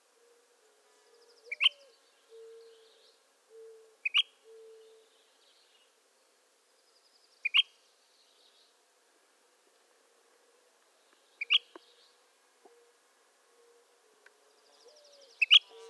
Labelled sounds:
Ash-throated Flycatcher (Myiarchus cinerascens)
- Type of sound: call